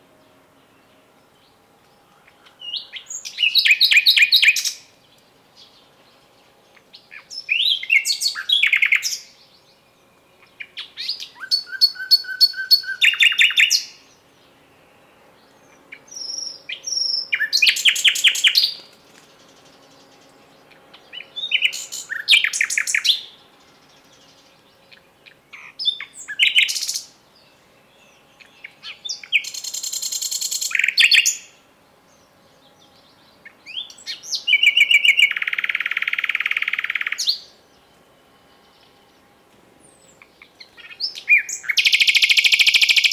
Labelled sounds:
Common Nightingale (Luscinia megarhynchos)
- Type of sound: song